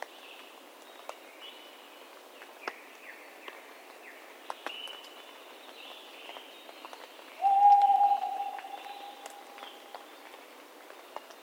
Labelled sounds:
Tawny Owl (Strix aluco)
- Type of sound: song